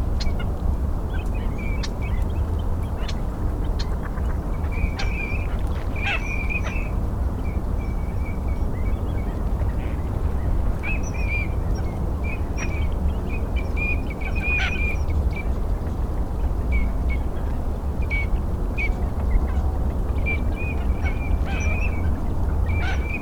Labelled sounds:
Green-winged Teal (Anas carolinensis)
- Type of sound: song